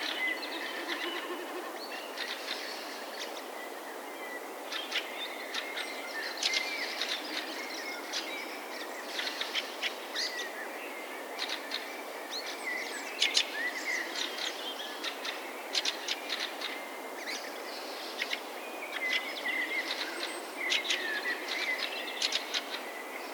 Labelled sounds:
Fieldfare (Turdus pilaris)